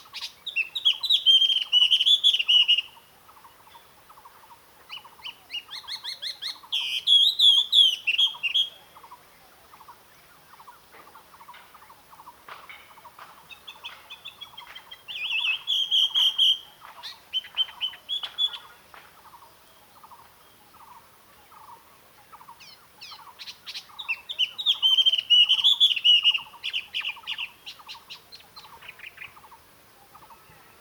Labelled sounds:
Spiny Babbler (Turdoides nipalensis)
- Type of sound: song